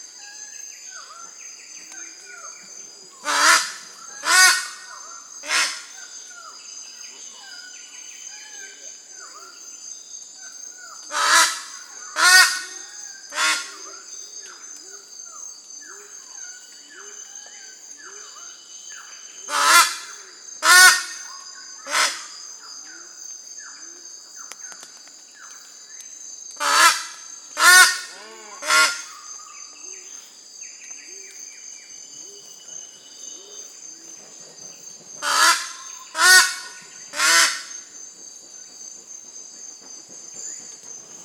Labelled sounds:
Collared Brushturkey (Talegalla jobiensis)
- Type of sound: call